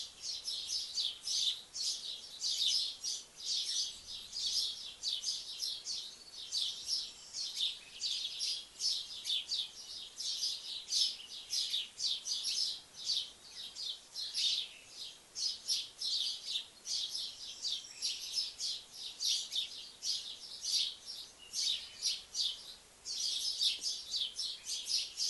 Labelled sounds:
House Sparrow (Passer domesticus)